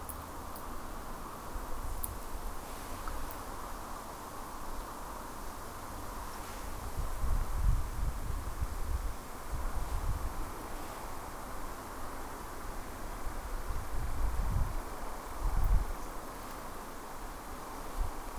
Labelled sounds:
Common Pipistrelle (Pipistrellus pipistrellus)
- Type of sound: echolocation, social call
- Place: King's Lynn and West Norfolk District (near Bawsey), Norfolk, England, United Kingdom
- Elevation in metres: 10
- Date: 2023-06-01 21:30